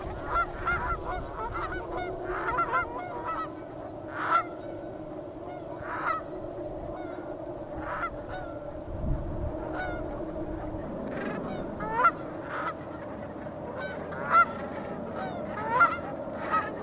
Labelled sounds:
Canada Goose (Branta canadensis)
- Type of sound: call
- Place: Floyd Bennett Field, Brooklyn, New York, United States
- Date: 2013-12-28 15:21
- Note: The Canada Geese from the same flock of birds in XC161414. This was recorded just after the Brant Geese took off. Surprisingly, though the Canada Geese stayed on the ground, they were the most vocal